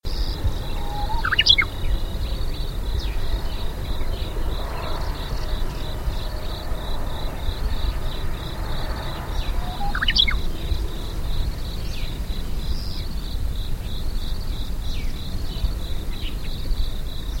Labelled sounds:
Japanese Bush Warbler (Horornis diphone)
- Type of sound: song
- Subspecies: canturians
- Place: Hunan province, Yueyang, Yunxi, China
- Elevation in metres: 60
- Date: 2010-06-10